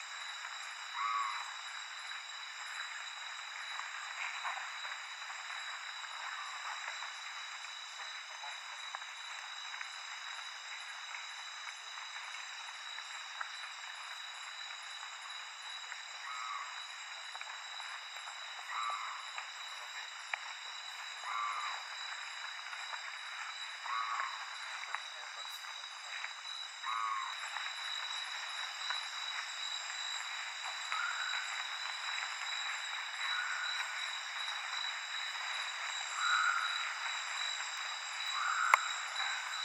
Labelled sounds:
Blyth's Frogmouth (Batrachostomus affinis)
- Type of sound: call
- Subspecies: affinis
- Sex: male
- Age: adult
- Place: Panti Bird Sanctuary, Johor, Malaysia
- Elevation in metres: 10
- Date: 2023-06-11 06:00
- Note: Male growling call, in response to playback of female calls